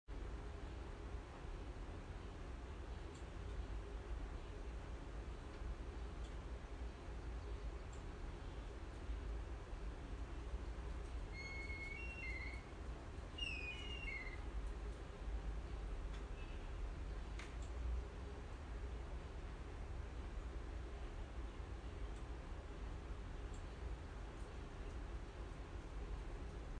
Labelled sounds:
Yellow-billed Kite (Milvus aegyptius)
- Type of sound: call, song
- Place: Freetown, Western Area Urban, Western Area, Sierra Leone
- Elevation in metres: 40
- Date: 2019-10-29 11:30
- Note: I hear this a few times a day but only once or twice and then it's gone